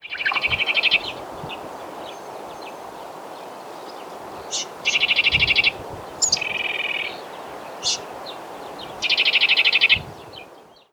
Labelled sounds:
Ashy Tit (Melaniparus cinerascens)
- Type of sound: call
- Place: Wolmaransstad, Southern DC, North West, South Africa
- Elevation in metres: 1400
- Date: 2019-04-19 06:00
- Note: Birds calling from a moving group